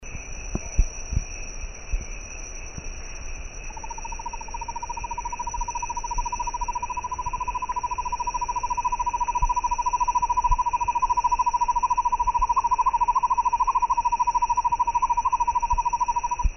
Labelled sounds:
Black-capped Screech Owl (Megascops atricapilla)
- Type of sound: song
- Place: Sao Jose dos Campos, state of Sao Paulo, Brazil
- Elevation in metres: 700
- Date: 2011-06-22 20:00